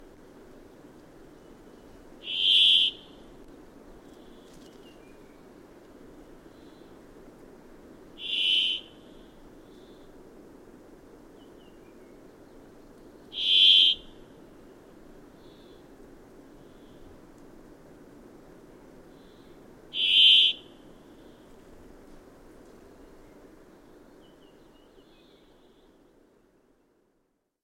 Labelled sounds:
Brambling (Fringilla montifringilla)
- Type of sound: song
- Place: Sorsele, Västerbottens län, Sweden
- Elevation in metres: 500
- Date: 2016-06-16 11:00